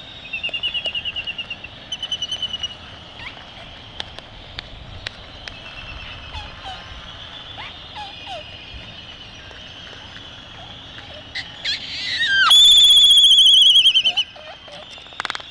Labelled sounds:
Laysan Albatross (Phoebastria immutabilis)